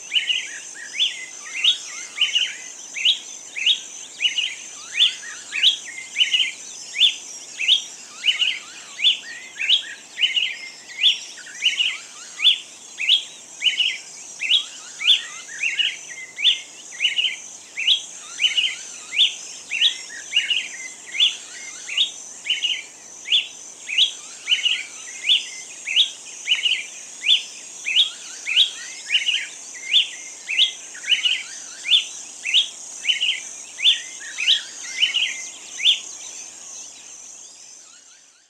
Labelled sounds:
Brazilian Tanager (Ramphocelus bresilia)
- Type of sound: dawn song